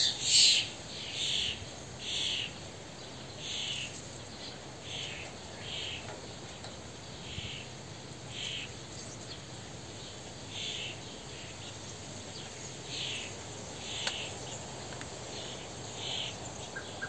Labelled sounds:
Spotless Starling (Sturnus unicolor)
- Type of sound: call